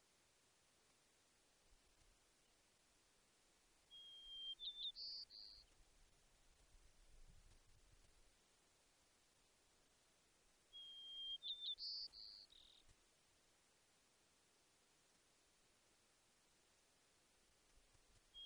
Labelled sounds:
White-crowned Sparrow (Zonotrichia leucophrys)
- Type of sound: song